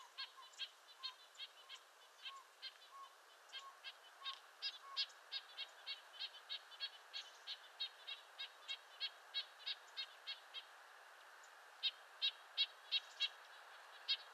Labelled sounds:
Mountain Pygmy Owl (Glaucidium gnoma)
- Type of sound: call